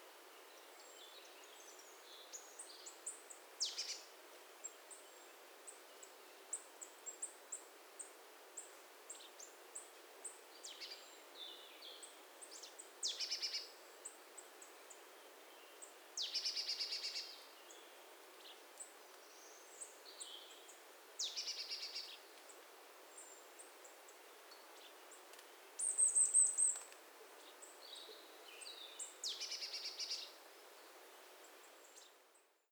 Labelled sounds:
Marsh Tit (Poecile palustris)
- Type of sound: call